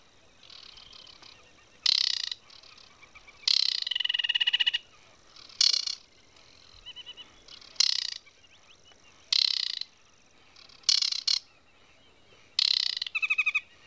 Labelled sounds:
Aquatic Warbler (Acrocephalus paludicola)
- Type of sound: song
- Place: Gmina Trzcianne (near Szorce), Mońki County, Podlaskie Voivodeship, Poland
- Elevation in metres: 100
- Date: 2014-06-16 21:00